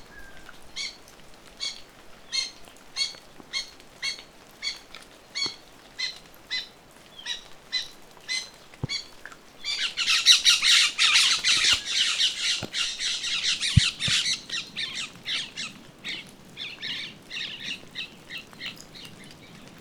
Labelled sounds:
Flame-winged Parakeet (Pyrrhura calliptera)
- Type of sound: call, flight call
- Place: La Calera, Cundinamarca, Colombia
- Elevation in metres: 3000
- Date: 2023-03-12 08:00